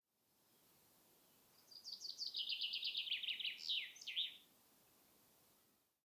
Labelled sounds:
Common Chaffinch (Fringilla coelebs)
- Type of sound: song
- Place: Rambjøra, Bergen, Vestland, Norway
- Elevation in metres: 110
- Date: 2021-04-13 10:30